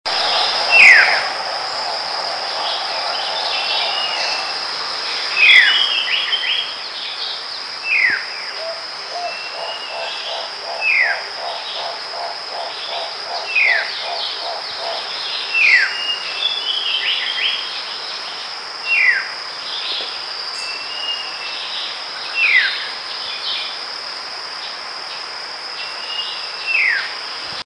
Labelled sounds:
Red-throated Alethe (Chamaetylas poliophrys)
- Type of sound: call
- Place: Buhoma2, Bwindi Impenetrable Forest, Uganda
- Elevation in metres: 1500
- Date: 2012-09-05 09:30
- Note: Bird call identified as Red-throated Alethe by Alfred Twinomujuni. ID discussed in Forum